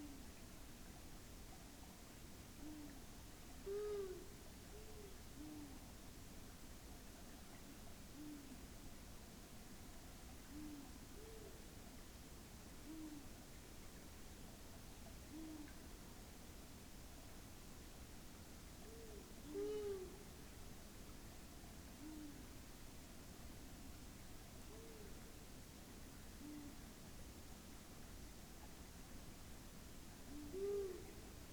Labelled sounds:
Long-eared Owl (Asio otus)